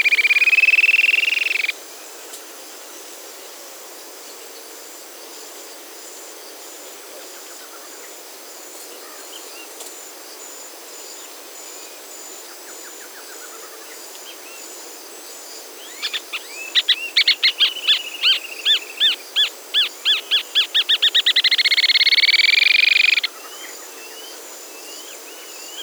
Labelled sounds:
Rufous-tailed Jacamar (Galbula ruficauda)
- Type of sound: song